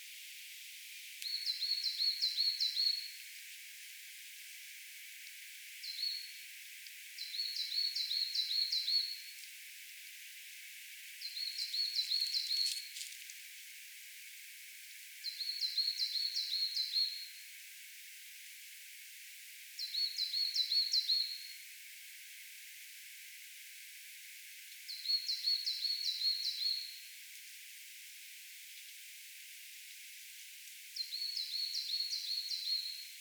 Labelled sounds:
Coal Tit (Periparus ater)
- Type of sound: call
- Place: Baikal Ringing Station, Tankhoy, Irkutsk, Russian Federation
- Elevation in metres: 440
- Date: 2018-05-22 13:35
- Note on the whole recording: Volume increase and aggressive high pass using Audacity. After upload - I changed it from Great tit to Coal tit